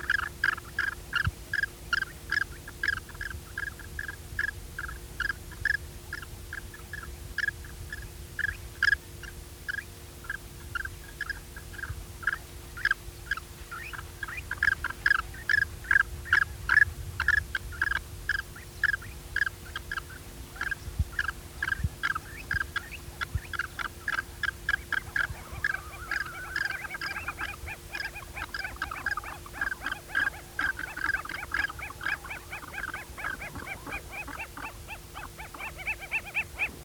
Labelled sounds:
Andean Goose (Chloephaga melanoptera)
- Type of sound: birds